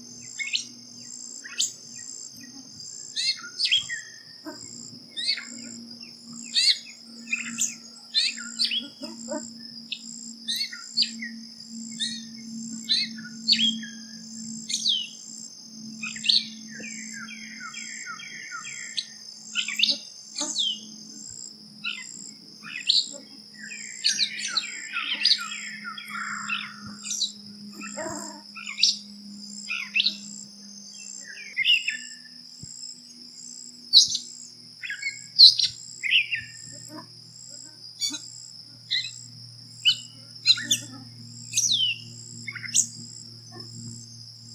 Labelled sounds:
Grey Catbird (Dumetella carolinensis)
- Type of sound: song